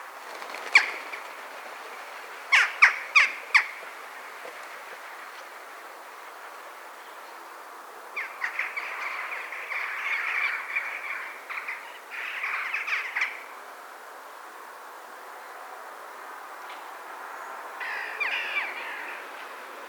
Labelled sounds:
Western Jackdaw (Coloeus monedula)
- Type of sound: call, flight call
- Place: Schleswig-Holstein (near Schwabstedt), Schleswig-Holstein, Germany
- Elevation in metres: 10
- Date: 2017-02-04 09:00
- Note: small flock of birds calling while flying around colony site at church